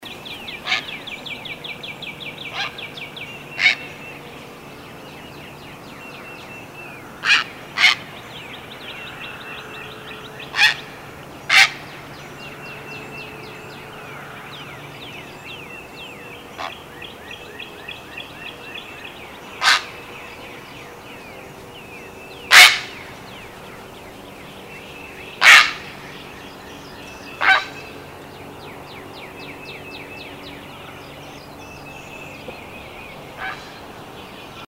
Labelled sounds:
Great Blue Heron (Ardea herodias)
- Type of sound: call
- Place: Sugarbush Dr, Holiday, Pasco, Florida, United States
- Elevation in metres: 0
- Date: 2013-04-04 11:30
- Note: Two birds in flight over the lake heading towards me and over my head